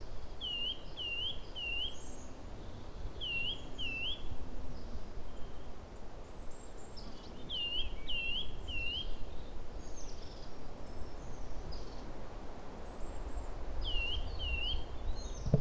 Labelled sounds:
Eurasian Nuthatch (Sitta europaea)
- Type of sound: alarm call, call
- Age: adult
- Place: Lagoa da Estacada, Portugal
- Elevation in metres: 0
- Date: 2023-03-17 11:12